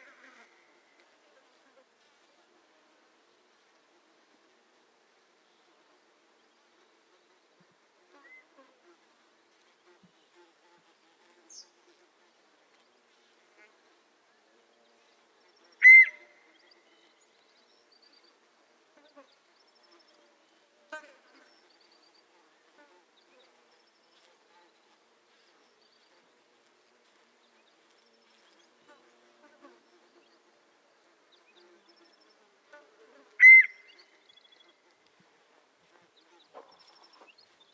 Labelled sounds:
Scaled Quail (Callipepla squamata)